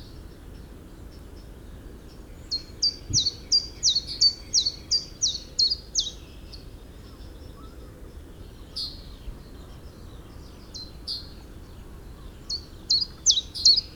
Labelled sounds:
Common Chiffchaff (Phylloscopus collybita)
- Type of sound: song